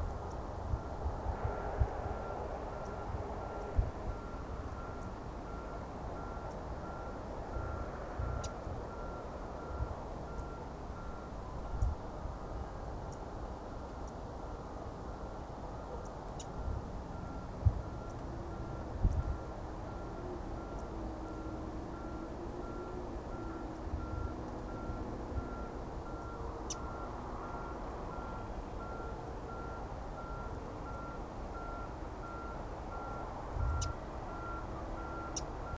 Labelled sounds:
Wilson's Warbler (Cardellina pusilla)
- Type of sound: call